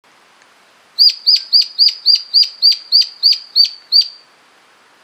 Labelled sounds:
Rough-legged Tyrannulet (Phyllomyias burmeisteri)
- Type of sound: song
- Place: PE Intervales, Ribeirao Grande, São Paulo, Brazil
- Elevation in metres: 950
- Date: 2018-09-12 10:04